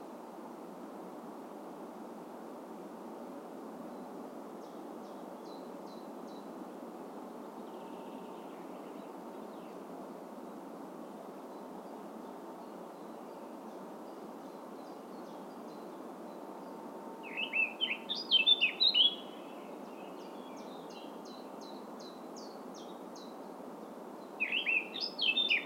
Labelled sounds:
Eurasian Blackcap (Sylvia atricapilla)
- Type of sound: song